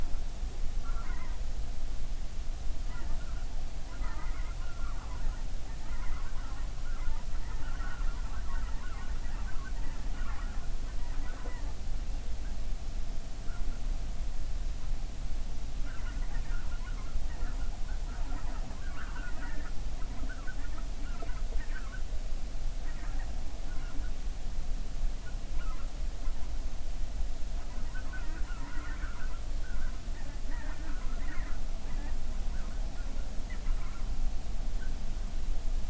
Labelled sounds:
Greater White-fronted Goose (Anser albifrons)
- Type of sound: nocturnal flight call
- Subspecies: flavirostris
- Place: Copper Lane, Meath, County Meath, Ireland
- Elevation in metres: 90
- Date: 2021-04-01 21:30